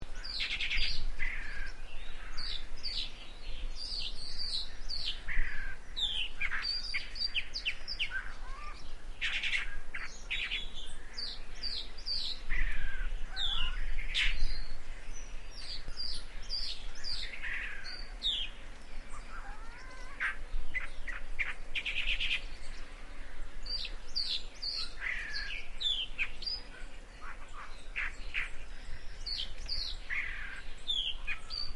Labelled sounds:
Long-tailed Mockingbird (Mimus longicaudatus)
- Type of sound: song
- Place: Chaparri Lodge, Lambayeque, Peru
- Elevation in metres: 440
- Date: 2011-05-09 11:05
- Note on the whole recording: Song fragments from 2 or more individuals, more elided together than in earlier morning sessions